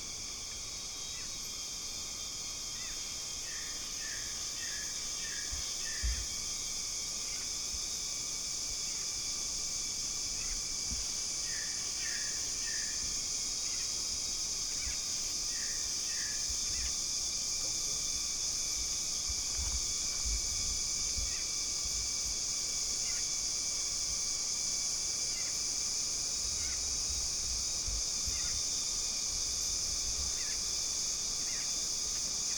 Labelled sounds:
Barred Cuckooshrike (Coracina lineata)